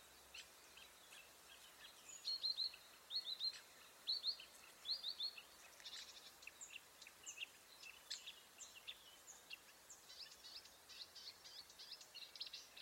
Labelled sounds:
Marsh Warbler (Acrocephalus palustris)